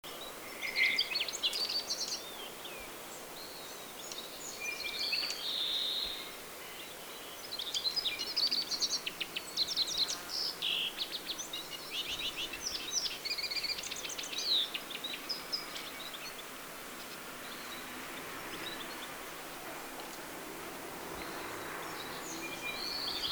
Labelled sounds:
Lawrence's Goldfinch (Spinus lawrencei)
- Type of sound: song
- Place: Angeles NF--Devil's Canyon, Los Angeles County, California, United States
- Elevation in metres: 1700
- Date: 2015-05-11 08:00